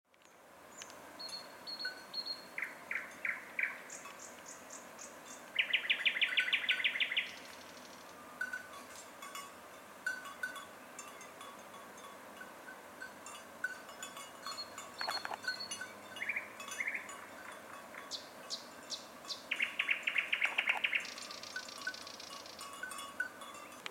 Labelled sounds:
Thrush Nightingale (Luscinia luscinia)
- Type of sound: song
- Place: Austrheim, Hordaland, Norway
- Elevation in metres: 10
- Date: 2017-05-27 23:50
- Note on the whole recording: Sheep's bells heard in the background